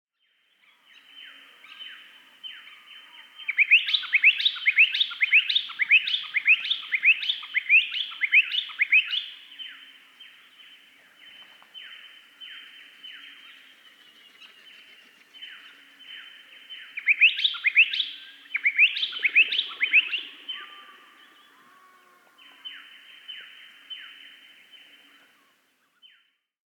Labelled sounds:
White-plumed Honeyeater (Ptilotula penicillata)
- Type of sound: song
- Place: The Pilliga, New South Wales, Australia
- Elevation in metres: 320
- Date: 2020-06-28 06:30